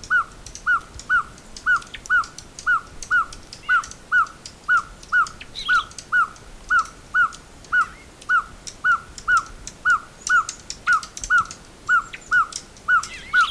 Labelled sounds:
Mountain Pygmy Owl (Glaucidium gnoma)
- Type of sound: song